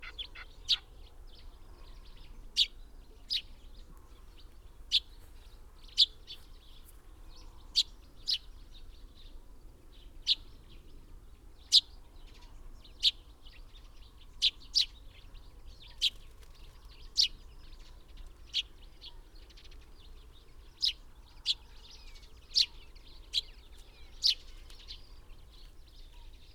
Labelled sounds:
Eurasian Tree Sparrow (Passer montanus)
- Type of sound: call
- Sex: female, male
- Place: Ryedale District (near West Lutton), North Yorkshire, England, United Kingdom
- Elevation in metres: 100
- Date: 2014-01-05 08:12